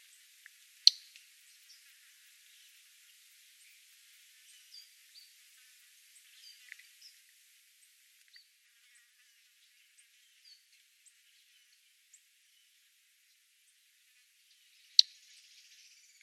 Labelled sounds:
Cinereous Finch (Piezorina cinerea)
- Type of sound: call
- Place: Bosques del Pómac, Ferreñafe, Lambayeque, Peru
- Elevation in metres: 70
- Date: 2015-07-06 14:00